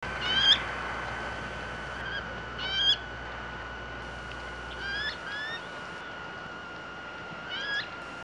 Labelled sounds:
Andean Coot (Fulica ardesiaca)
- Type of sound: call, juvenile calls
- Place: Peru Huacarpay lake and wetlands - Cusco, Peru
- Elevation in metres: 3080
- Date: 2007-07-29 08:00